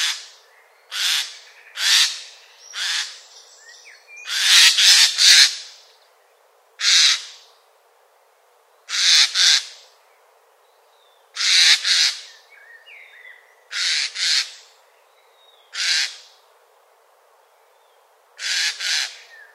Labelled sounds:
Eurasian Jay (Garrulus glandarius)